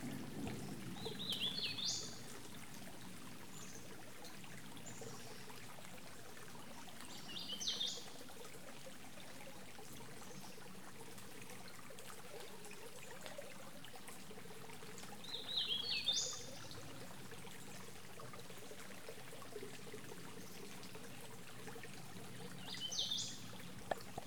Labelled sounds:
Hooded Warbler (Setophaga citrina)
- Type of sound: song
- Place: Schoolhouse Gap Trail (0.15miles from the trailhead), Great Smoky Mountains NP, Tennessee, United States
- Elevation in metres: 480
- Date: 2018-07-20 10:00
- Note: Need ID help for two birds that sing in this recording. Thanks